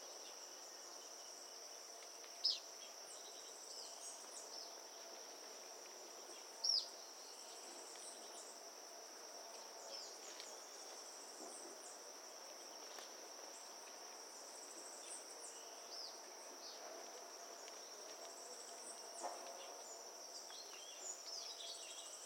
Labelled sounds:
Coopmans's Elaenia (Elaenia brachyptera)
- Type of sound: call